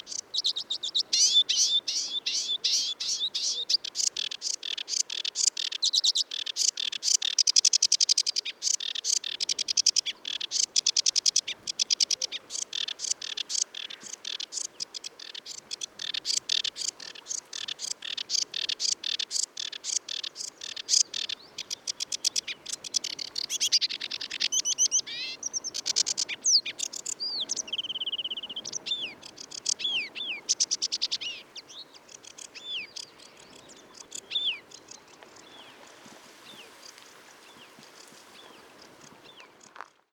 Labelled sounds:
Sedge Warbler (Acrocephalus schoenobaenus)
- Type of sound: song